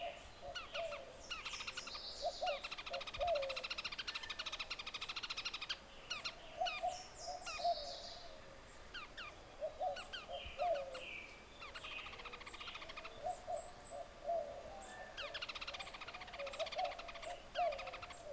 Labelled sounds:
Rufous-crowned Sparrow (Aimophila ruficeps)
- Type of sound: call